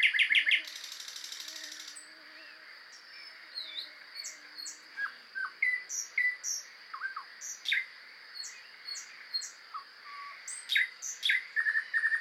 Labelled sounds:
Thrush Nightingale (Luscinia luscinia)
- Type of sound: song